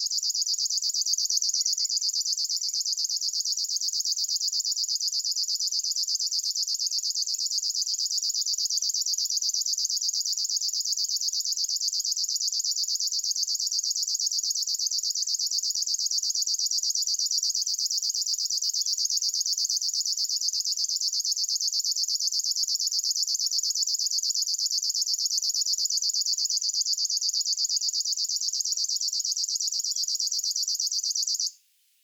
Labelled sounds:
River Warbler (Locustella fluviatilis)
- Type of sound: song